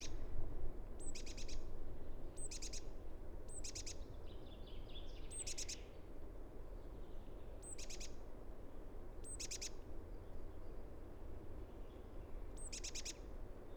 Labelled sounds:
Great Tit (Parus major)
- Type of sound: call
- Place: Ülenurme, Ülenurme Parish, Tartu County, Estonia
- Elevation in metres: 40
- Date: 2014-03-28 14:00